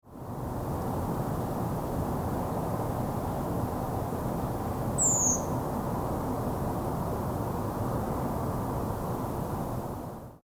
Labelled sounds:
Redwing (Turdus iliacus)
- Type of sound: nocturnal flight call
- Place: Pihlajamäki, Helsinki, Uusimaa, Finland
- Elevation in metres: 40
- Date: 2020-04-20 23:06